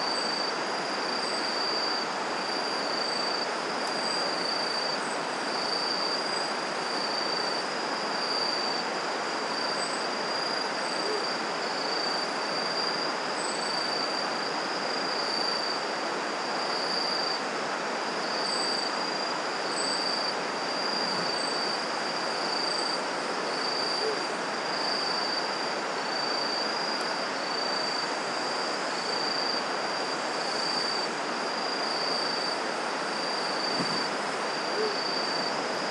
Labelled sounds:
African Wood Owl (Strix woodfordii)
- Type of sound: call